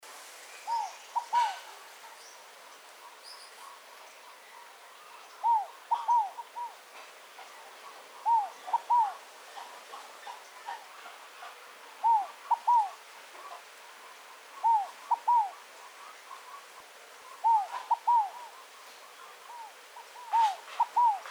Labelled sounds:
Scaled Dove (Columbina squammata)
- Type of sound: song
- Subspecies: ridgwayi
- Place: Reserva Patevaca, Finca Pastora, Arauca, Colombia
- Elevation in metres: 130
- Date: 2022-11-06 12:42